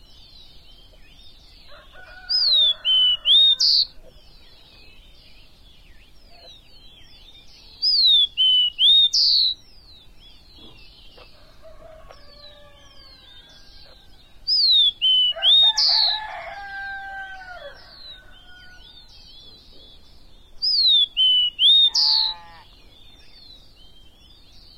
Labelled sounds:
Rufous-collared Sparrow (Zonotrichia capensis)
- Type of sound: song